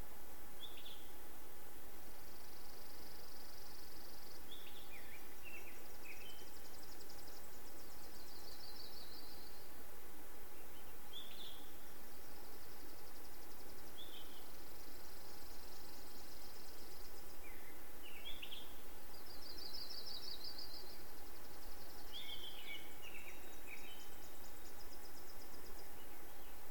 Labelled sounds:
Pine Grosbeak (Pinicola enucleator)